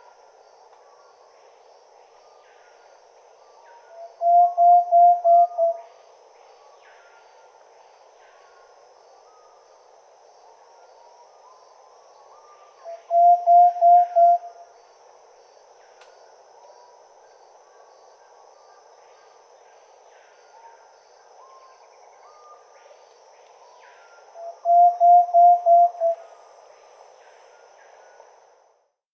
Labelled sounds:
Thrush-like Antpitta (Myrmothera campanisona)
- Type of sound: song